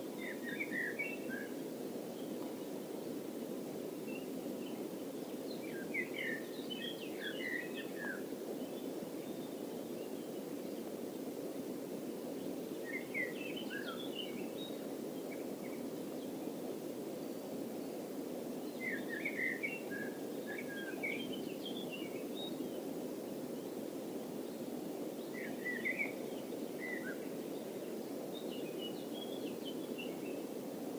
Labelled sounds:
Common Blackbird (Turdus merula)
- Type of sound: song